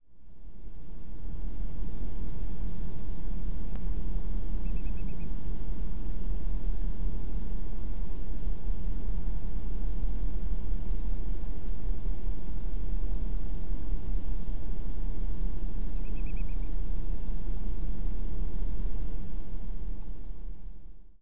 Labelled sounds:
Eurasian Whimbrel (Numenius phaeopus)
- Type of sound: nocturnal flight call
- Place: Robertsfors Ö, Robertsfors Municipality, Västerbottens län, Sweden
- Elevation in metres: 0
- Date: 2022-08-18 00:30